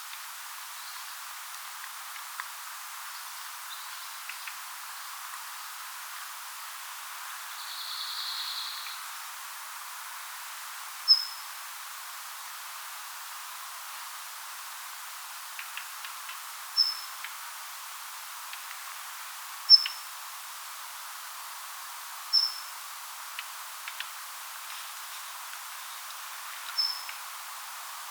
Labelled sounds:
Daurian Redstart (Phoenicurus auroreus)
- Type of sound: call